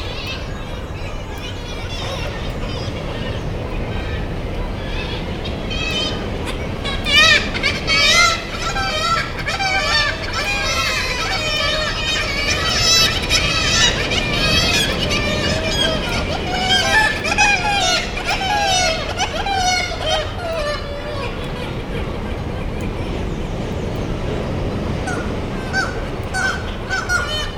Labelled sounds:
Black-legged Kittiwake (Rissa tridactyla)